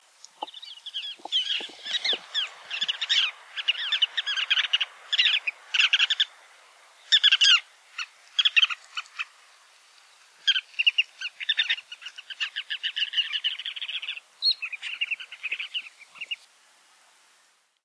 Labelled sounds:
Ruddy Turnstone (Arenaria interpres)
- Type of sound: flight call
- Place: St. Paul Island, Alaska, United States
- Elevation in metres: 4
- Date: 2012-08-27 12:07
- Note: A flock of about 15 individuals flying in and landing